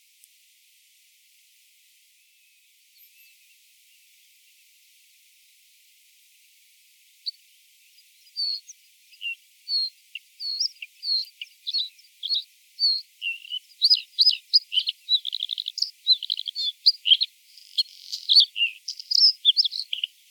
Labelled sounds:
Bluethroat (Luscinia svecica)
- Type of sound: song